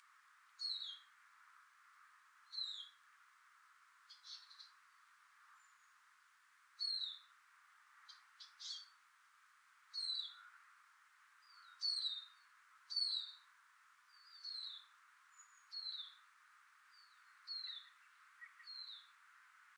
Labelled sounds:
Eurasian Siskin (Spinus spinus)
- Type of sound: call
- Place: Oder-Spree (near Storkow (Mark)), Brandenburg, Germany
- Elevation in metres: 40
- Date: 2020-09-01 06:57